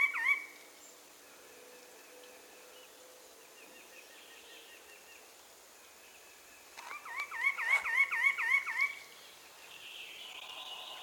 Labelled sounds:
White-breasted Nuthatch (Sitta carolinensis)
- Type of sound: song